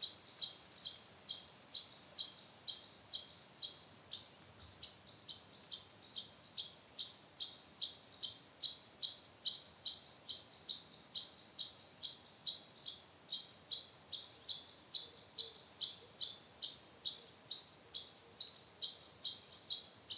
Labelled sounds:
European Pied Flycatcher (Ficedula hypoleuca)
- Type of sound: alarm call